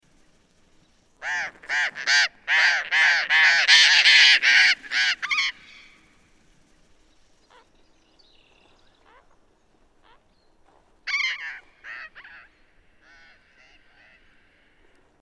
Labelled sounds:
Burrowing Parrot (Cyanoliseus patagonus)
- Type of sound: call
- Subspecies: bloxami
- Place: Lago Colbun, VII Region, Chile
- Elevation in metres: 400
- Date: 2011-11-09 17:45
- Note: natural vocalization; calls from one or two of a group of ten or so birds feeding on the ground